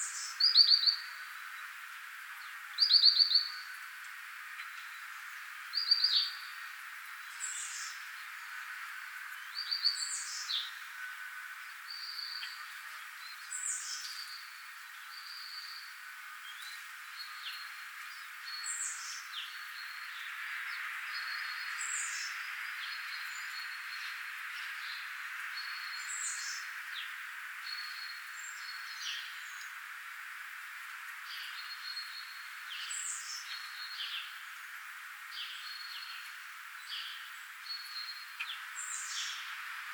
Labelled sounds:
Great Tit (Parus major)
- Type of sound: call